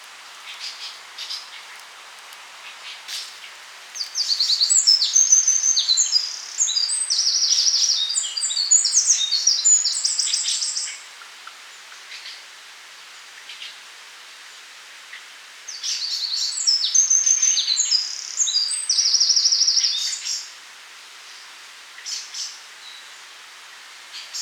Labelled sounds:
Eurasian Wren (Troglodytes troglodytes)
- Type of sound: song